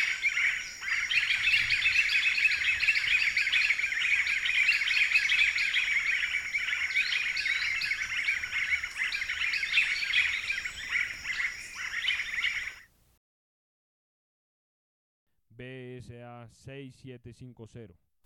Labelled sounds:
White-fronted Nunbird (Monasa morphoeus)